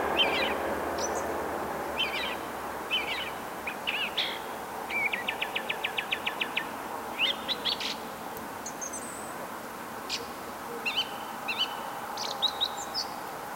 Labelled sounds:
Song Thrush (Turdus philomelos)